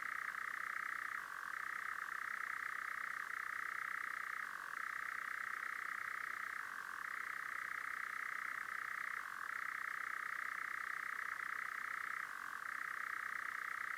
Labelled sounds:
European Nightjar (Caprimulgus europaeus)
- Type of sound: song